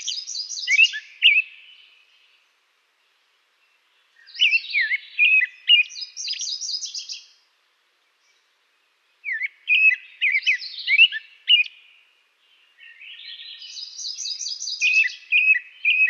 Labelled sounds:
American Robin (Turdus migratorius)
- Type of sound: song